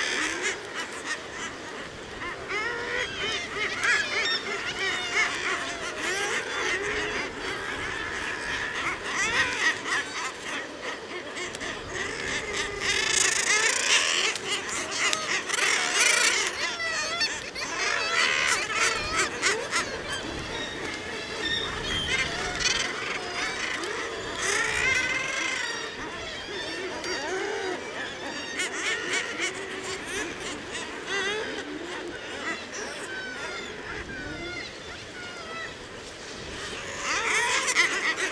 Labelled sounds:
Common Murre (Uria aalge)
- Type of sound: call